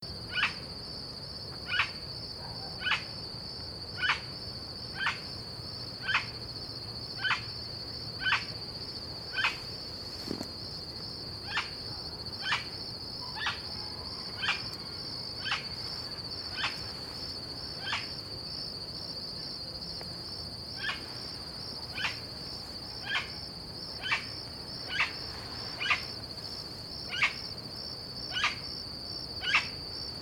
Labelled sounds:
Colombian Chachalaca (Ortalis columbiana)
- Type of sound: call
- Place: Reserva La Montaña Aula Manzanillo, Colombia
- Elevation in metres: 2100
- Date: 2017-10-17 07:30